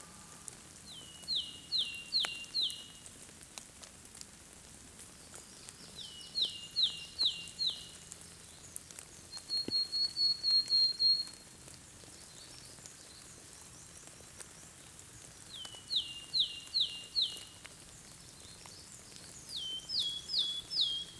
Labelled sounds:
Willow Tit (Poecile montanus)